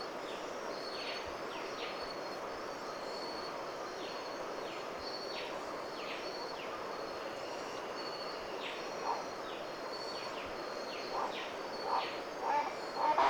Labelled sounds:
Speckled Chachalaca (Ortalis guttata)
- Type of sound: song